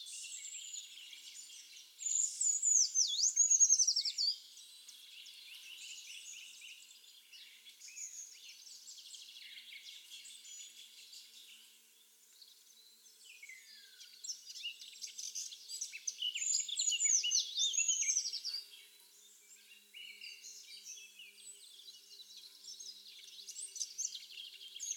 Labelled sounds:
Eurasian Treecreeper (Certhia familiaris)
- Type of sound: song